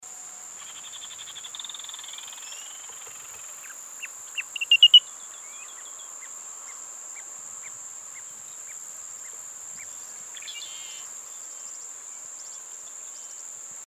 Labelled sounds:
Grey-breasted Crake (Laterallus exilis)
- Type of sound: call
- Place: Caño Negro Wildlife Refuge (riparian forest), Alajuela, Costa Rica
- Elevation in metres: 40
- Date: 2019-02-04